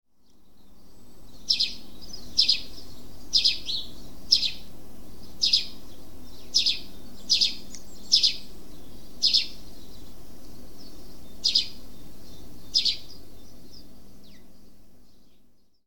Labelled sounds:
House Sparrow (Passer domesticus)
- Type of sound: song
- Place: Laajakallio, Kirkkonummi, Uusimaa, Finland
- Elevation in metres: 30
- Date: 2014-05-01 06:44